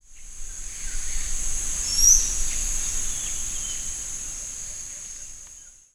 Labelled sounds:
Olive-backed Flowerpecker (Prionochilus olivaceus)
- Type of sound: song
- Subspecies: olivaceus
- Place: PICOP, Philippines
- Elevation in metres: 150